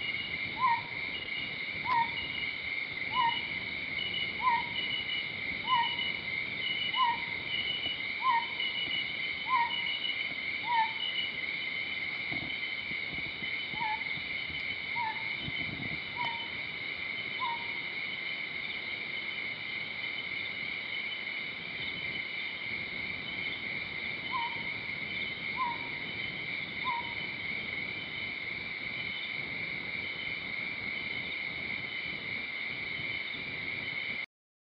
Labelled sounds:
Sao Tome Scops Owl (Otus hartlaubi)
- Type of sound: song